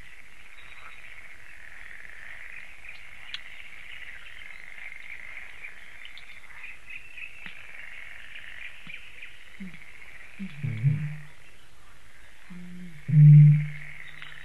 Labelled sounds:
Eurasian Bittern (Botaurus stellaris)
- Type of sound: song